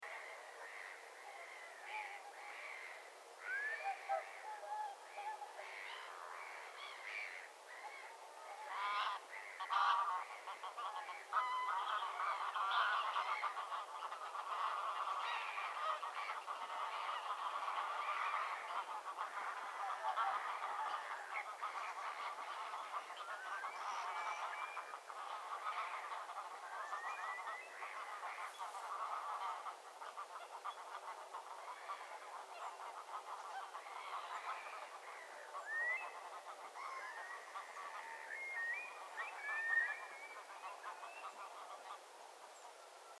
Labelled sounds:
Greylag Goose (Anser anser)
- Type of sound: call
- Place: Rohrspitz, Rheindelta, Vorarlberg, Austria
- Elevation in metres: 400
- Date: 2020-12-29 12:00